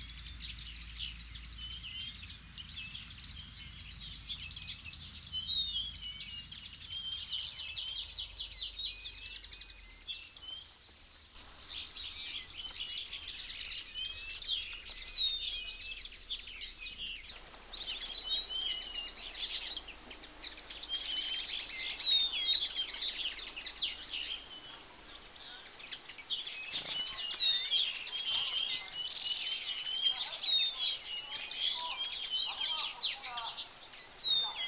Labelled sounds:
Common Linnet (Linaria cannabina)